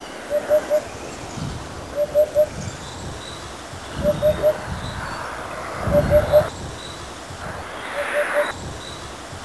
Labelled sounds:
Eurasian Hoopoe (Upupa epops)
- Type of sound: song
- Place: Padule di Scarlino, Grosseto, Italy
- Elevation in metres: 0
- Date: 2005-05-14 15:00
- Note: Typical 3 notes song